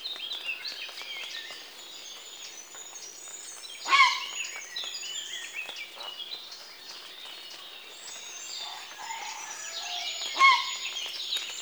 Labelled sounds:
Grey Heron (Ardea cinerea)